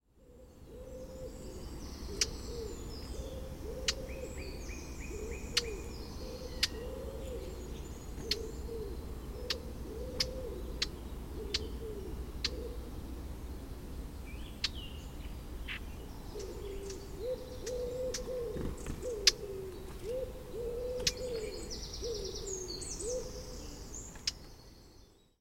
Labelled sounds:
Eurasian Blackcap (Sylvia atricapilla)
- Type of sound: call
- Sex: male
- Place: Ards and North Down, Northern Ireland, United Kingdom
- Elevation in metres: 30
- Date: 2022-04-20 08:00
- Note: Calls from Blackcap. In background: WOODPIGEON and, at 0:04, SONG THRUSH and, at 0:21, WREN